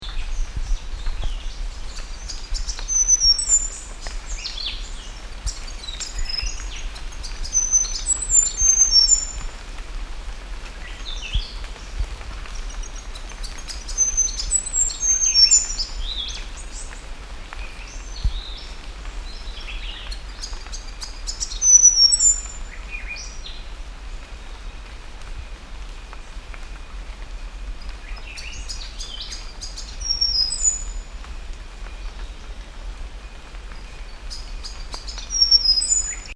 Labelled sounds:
Grey Fantail (Rhipidura albiscapa)
- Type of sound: song
- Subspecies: keasti
- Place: Mt Lewis, Atherton Tableland, Qld, Australia
- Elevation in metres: 1000